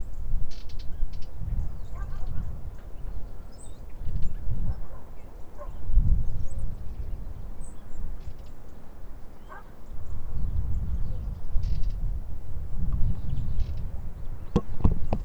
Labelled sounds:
Sardinian Warbler (Curruca melanocephala)
- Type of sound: call
- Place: Rossa do Veiga, Portugal
- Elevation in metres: 20
- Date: 2022-11-17 07:32